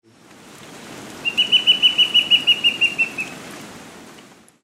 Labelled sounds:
East Amazonian Fire-eye (Pyriglena leuconota)
- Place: Trampolin de Las Aves--Mirador del Río Pepino, Mocoa, Putumayo, Colombia
- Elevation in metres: 1400
- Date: 2021-03-29 08:00